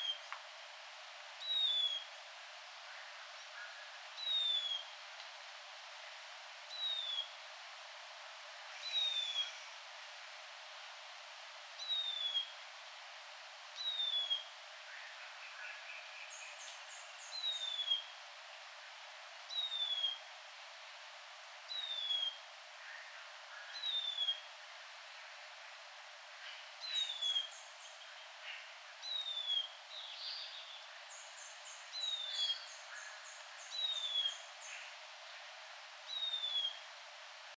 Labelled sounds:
Unicolored Antwren (Myrmotherula unicolor)
- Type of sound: song